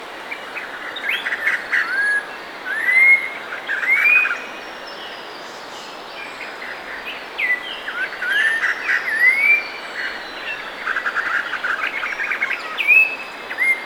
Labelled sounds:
Tanzanian Illadopsis (Illadopsis distans)
- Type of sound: call, song
- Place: Mafuta_to_Ubiri_Village_muddy_forest_road_artifical_halfway_point_South_Ukingu_(aka_Nguru)_Tanzania_(600-740m), Tanzania
- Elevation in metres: 660
- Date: 2021-08-31 06:31